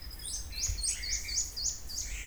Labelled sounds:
Plain Xenops (Xenops minutus)
- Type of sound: song
- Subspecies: minutus
- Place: Rio Bonito, Rio de Janeiro, Brazil
- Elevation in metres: 500
- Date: 2020-02-29 10:00